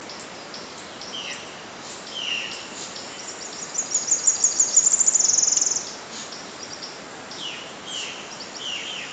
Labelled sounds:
Tropical Parula (Setophaga pitiayumi)
- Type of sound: song
- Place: Santa María, Boyacá, Colombia
- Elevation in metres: 950
- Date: 2016-06-29 15:27